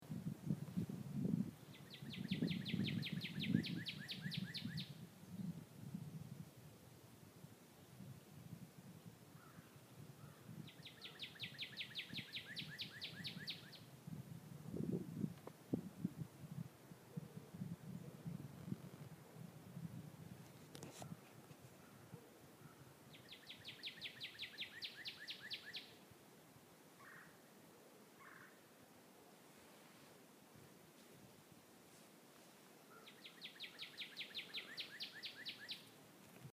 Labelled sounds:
Northern Cardinal (Cardinalis cardinalis)
- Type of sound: song
- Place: Tama (near Burlington), Des Moines, Iowa, United States
- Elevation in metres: 220
- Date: 2014-02-18 07:30